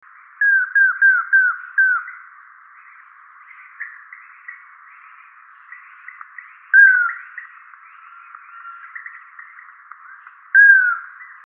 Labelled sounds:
Long-tailed Manakin (Chiroxiphia linearis)
- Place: Santa Rosa National Park ~300, Costa Rica
- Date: 2006-05-01